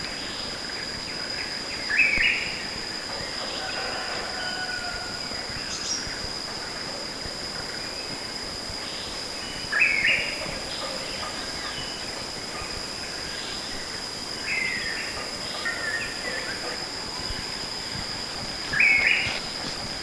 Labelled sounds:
Blue Pitta (Hydrornis cyaneus)
- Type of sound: song
- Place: Headquarters Area, Khao Soi Dao Wildlife Sanctuary, Thailand
- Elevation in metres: 300
- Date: 1984-05-29 07:20
- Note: Two birds on forest floor in dense undergrowth of primary forest patch